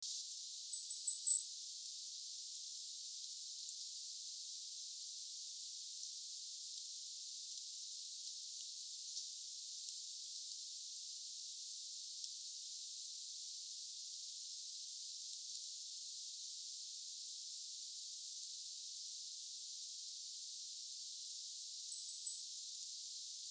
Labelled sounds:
Goldcrest (Regulus regulus)
- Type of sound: call
- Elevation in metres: 500
- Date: 2016-10-28 10:00